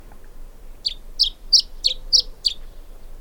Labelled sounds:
Canary Islands Chiffchaff (Phylloscopus canariensis)
- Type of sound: song
- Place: Tenerife (near Vilaflor), Santa Cruz de Tenerife, Canarias, Spain
- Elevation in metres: 1400
- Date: 2017-01-10 09:00
- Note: Zoom H4n and Sennheiser ME66